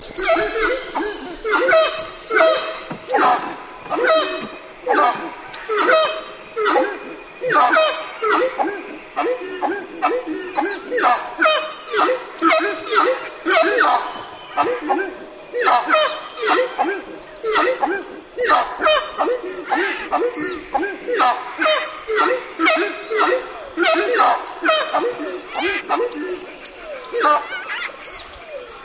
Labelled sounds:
Horned Screamer (Anhima cornuta)
- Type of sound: duet, song
- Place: Cocha Blanco, Manu Wildlife Centre, Peru
- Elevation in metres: 275
- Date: 2009-10-27 08:00